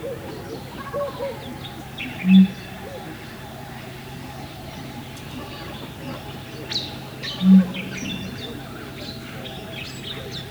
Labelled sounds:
Abyssinian Ground Hornbill (Bucorvus abyssinicus)
- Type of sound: song